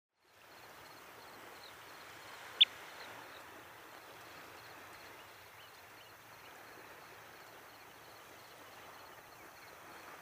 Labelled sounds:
Wilson's Plover (Charadrius wilsonia)
- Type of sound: call
- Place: south Jekyll Island, Glynn County, Georgia, United States
- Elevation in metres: 0
- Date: 2015-07-05 06:52
- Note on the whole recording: pair on beach